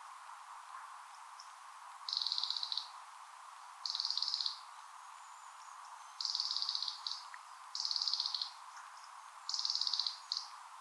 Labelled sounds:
Red-breasted Flycatcher (Ficedula parva)
- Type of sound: call